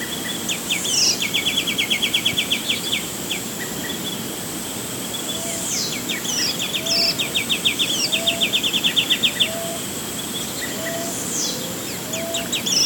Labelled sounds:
White-winged Becard (Pachyramphus polychopterus)